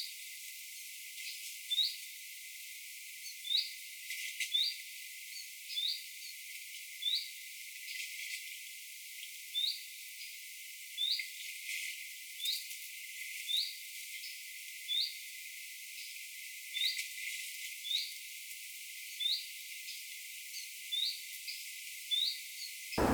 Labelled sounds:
Common Chiffchaff (Phylloscopus collybita)
- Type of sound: call